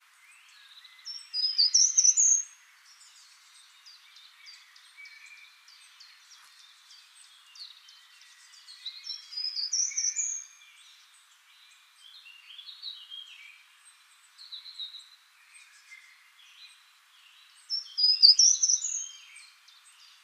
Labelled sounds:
Short-toed Treecreeper (Certhia brachydactyla)
- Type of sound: song
- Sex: male
- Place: Gmina Kamionka (near Biadaczka), Lubartów County, Lublin Voivodeship, Poland
- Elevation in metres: 170
- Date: 2014-04-19 10:30